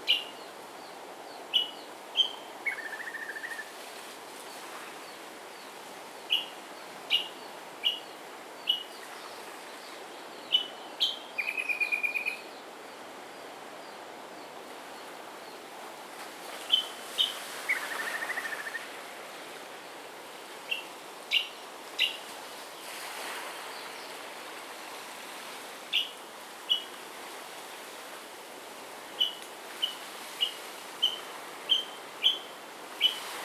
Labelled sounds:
Grey-eared Honeyeater (Lichmera incana)
- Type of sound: song